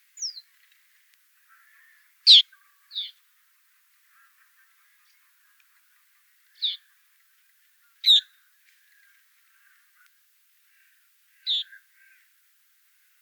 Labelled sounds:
Common Reed Bunting (Emberiza schoeniclus)
- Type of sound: call
- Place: Castiglione della Pescaia, Provincia di Grosseto, Toscana, Italy
- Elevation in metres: 0
- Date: 2012-01-17 08:00